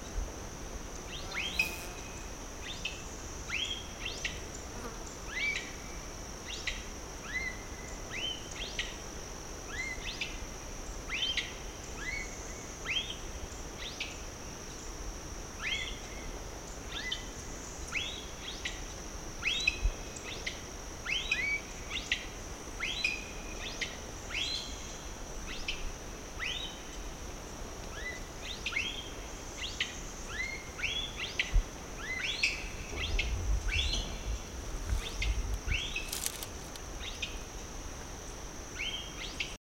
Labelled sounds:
Rufous-bellied Chachalaca (Ortalis wagleri)
- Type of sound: call